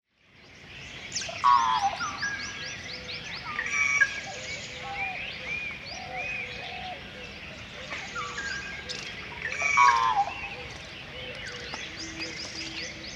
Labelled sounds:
Rufous Treepie (Dendrocitta vagabunda)
- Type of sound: song
- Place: Bardiya National Park, Bardiya, Lumbini Province, Nepal
- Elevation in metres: 170
- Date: 2023-02-26 07:00